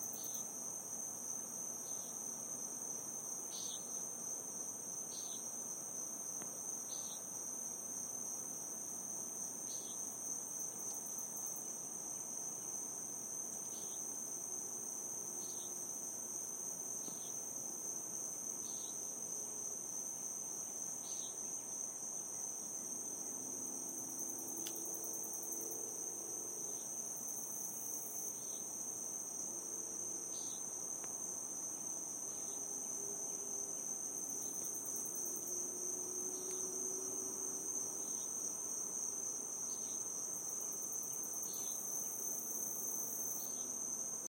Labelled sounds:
Common Nighthawk (Chordeiles minor)
- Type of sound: call